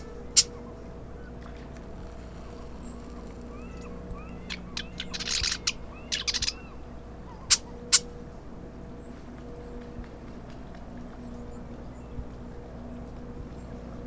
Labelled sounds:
Marsh Wren (Cistothorus palustris)
- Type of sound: juvenile male Recorded on a Marantz PMD661 recorder using a Sennheiser ME66 microphone. playback-used:no